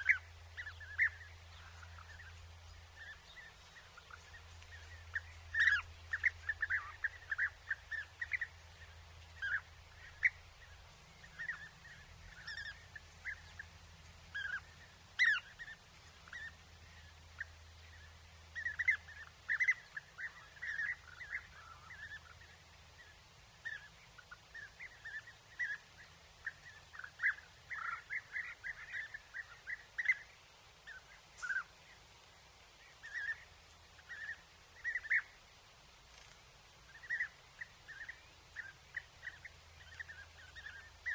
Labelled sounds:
European Bee-eater (Merops apiaster)